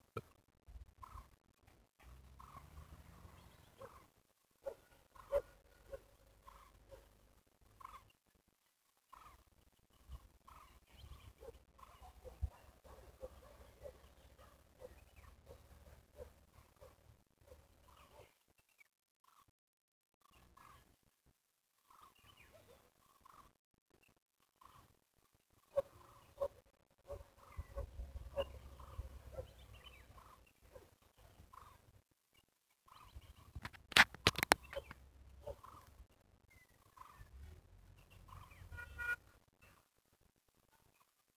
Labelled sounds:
Legge's Hawk-Eagle (Nisaetus kelaarti)
- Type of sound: call, flight call, song
- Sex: female, male
- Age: adult
- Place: Kookal, Dindigul, Tamil Nadu, India
- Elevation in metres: 1900
- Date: 2021-03-09 09:30
- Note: two individuals are flying above in the sky calling at an interval . not a good recording but